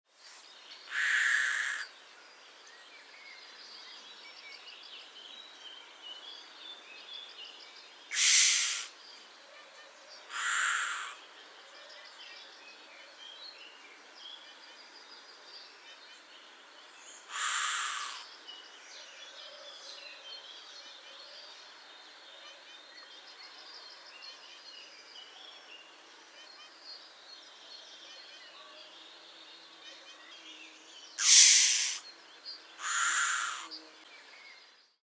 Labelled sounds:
Eurasian Hoopoe (Upupa epops)
- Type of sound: hostile
- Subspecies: epops
- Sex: male
- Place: Gmina Leszno (near Leszno), warszawski zachodni, mazowieckie, Poland
- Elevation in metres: 90
- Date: 2016-04-12 10:00